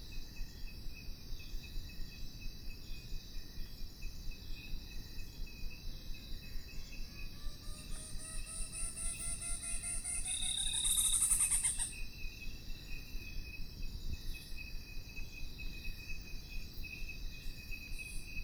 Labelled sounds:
Latham's Francolin (Peliperdix lathami)
- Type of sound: song
- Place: Gola Rainforest NP, Sierra Leone
- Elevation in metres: 280
- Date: 2023-02-02 03:25